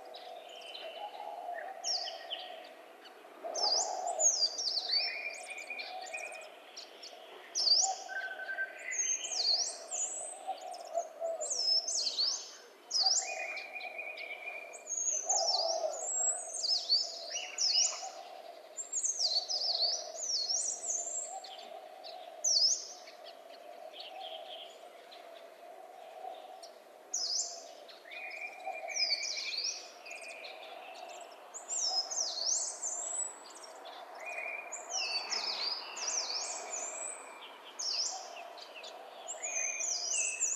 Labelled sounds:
Yellow-browed Warbler (Phylloscopus inornatus)